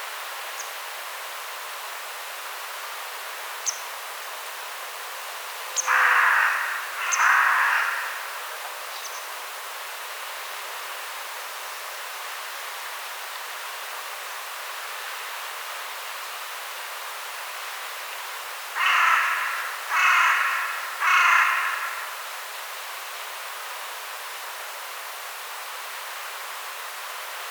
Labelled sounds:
Carrion Crow (Corvus corone)
- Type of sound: call